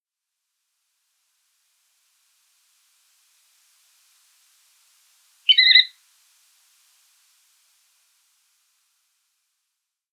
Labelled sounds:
Little Grebe (Tachybaptus ruficollis)
- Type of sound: nocturnal flight call
- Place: Arnhem, Arnhem, Gelderland, Netherlands
- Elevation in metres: 10
- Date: 2019-11-10 23:36